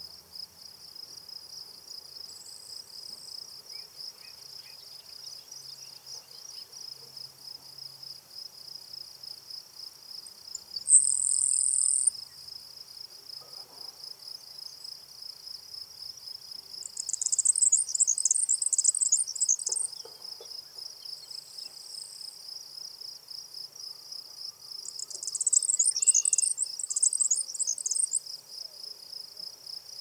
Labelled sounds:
Grasshopper Sparrow (Ammodramus savannarum)
- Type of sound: song